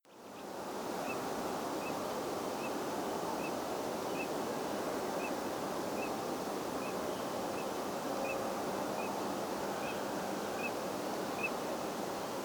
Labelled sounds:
Eurasian Teal (Anas crecca)
- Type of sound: nocturnal flight call
- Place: Tarnos, Landes, Nouvelle-Aquitaine, France
- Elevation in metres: 40
- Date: 2021-04-02 03:16